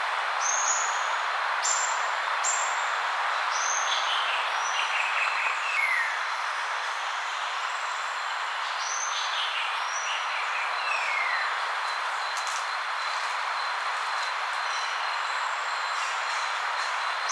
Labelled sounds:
Black-winged Saltator (Saltator atripennis)
- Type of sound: call